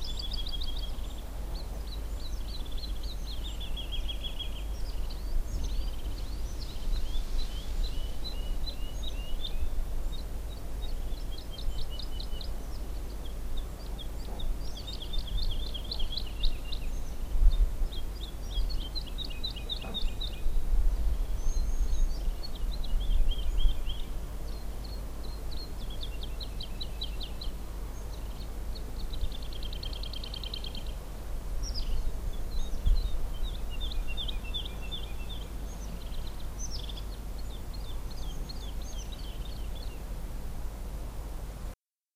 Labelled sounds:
Woodlark (Lullula arborea)
- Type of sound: song